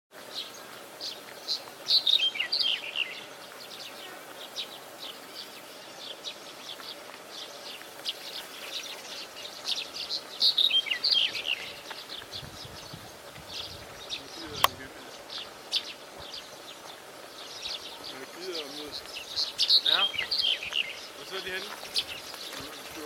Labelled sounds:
Red-headed Bunting (Emberiza bruniceps)
- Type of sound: song
- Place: Taukum desert, Almaty Province, Kazakhstan
- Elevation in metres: 400
- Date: 2010-07-22